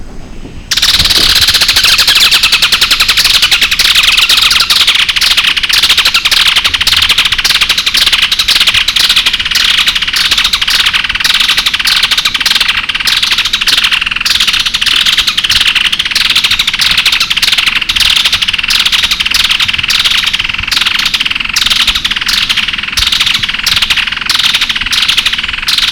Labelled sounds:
Plain Softtail (Thripophaga fusciceps)
- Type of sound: song
- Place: São Sebastião do Uatumã, Amazonas, Brazil
- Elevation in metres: 10
- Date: 2016-07-05 07:00